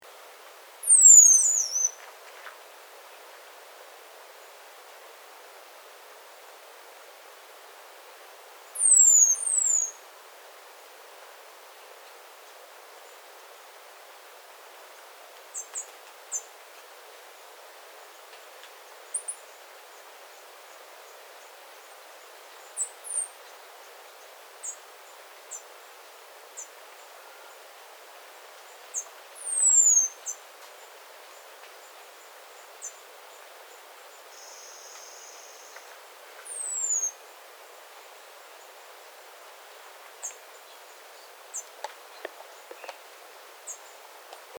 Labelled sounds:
Purplish-mantled Tanager (Iridosornis porphyrocephalus)
- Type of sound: call, song
- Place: Reserva Natural Cerro El Ingles, Valle del Cauca, Colombia
- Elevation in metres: 1900
- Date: 2008-07-30 11:35
- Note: songs and calls from two birds part of a small flock of this species